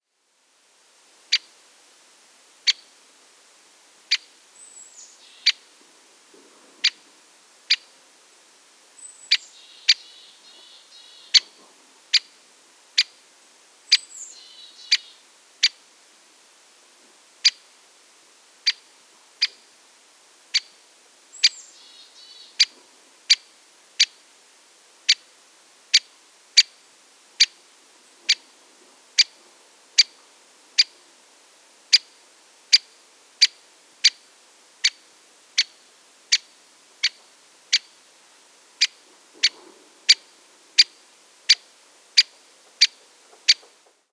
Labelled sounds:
Great Spotted Woodpecker (Dendrocopos major)
- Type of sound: call
- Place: Staupshaugen, Levanger, Nord-Trøndelag, Norway
- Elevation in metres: 20
- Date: 2016-02-09 12:00